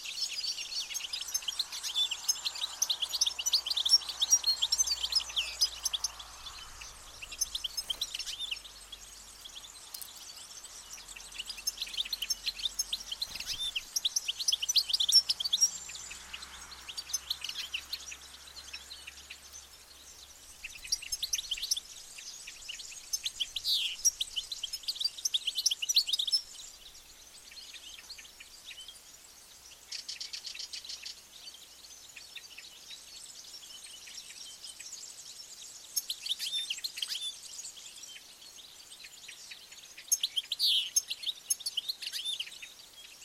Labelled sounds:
European Goldfinch (Carduelis carduelis)